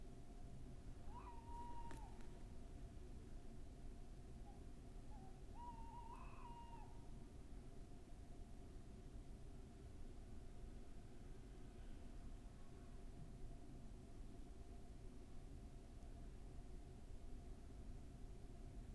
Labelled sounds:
Tawny Owl (Strix aluco)
- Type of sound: call
- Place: Ryedale District, (near Helperthorpe), North Yorkshire, England, United Kingdom
- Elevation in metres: 90
- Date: 2020-12-05 06:23